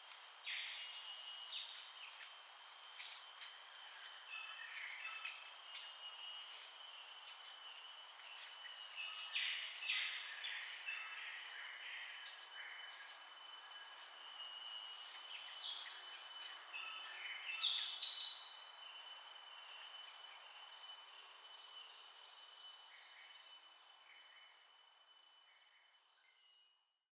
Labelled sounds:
Blue-rumped Parrot (Psittinus cyanurus)